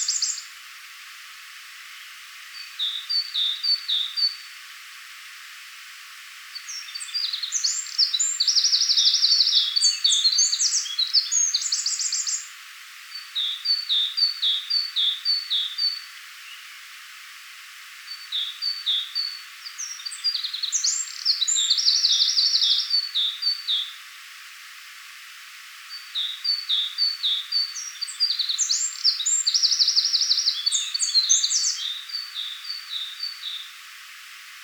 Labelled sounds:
Eurasian Wren (Troglodytes troglodytes)
- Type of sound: song